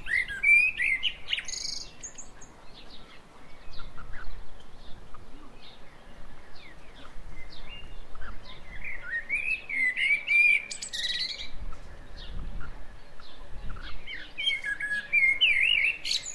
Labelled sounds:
Common Blackbird (Turdus merula)
- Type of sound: song